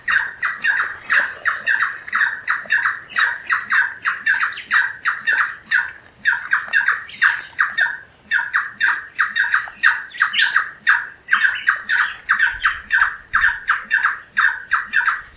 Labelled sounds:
Rufous-necked Wood Rail (Aramides axillaris)
- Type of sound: song
- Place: Guanaja, Road to North-East Bight, Honduras
- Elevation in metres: 30
- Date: 2017-04-27 11:00
- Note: Two individuals responded to sporadically used playback along the road. Two birds were seen right next to each other along the road